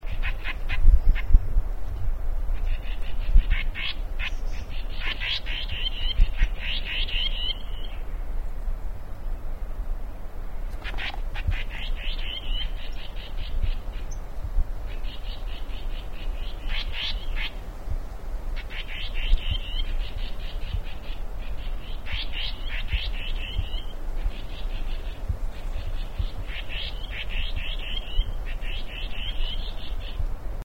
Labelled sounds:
Cape Batis (Batis capensis)
- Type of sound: call
- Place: Giants Castle Game Reserve, South Africa
- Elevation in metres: 1757
- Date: 2009-05-06 11:00